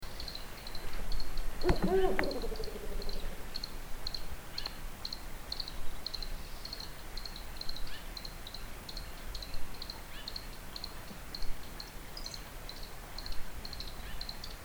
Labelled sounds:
Lesser Horned Owl (Bubo magellanicus)
- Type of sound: song
- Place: Valle Challhuaco, Bariloche (PN Nahuel Huapi), Río Negro, Argentina
- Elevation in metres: 1500
- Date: 2012-11-11 20:30
- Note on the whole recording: BLL 360-26. (Table 2). Lopez-Lanus (en prensa) New species of Bubo according to the bioacustic comparative analysis of Lesser Horned Owl (Bubo magellanicus) and other taxa of the Andes with the subspecies Bubo virginianus in America. Hornero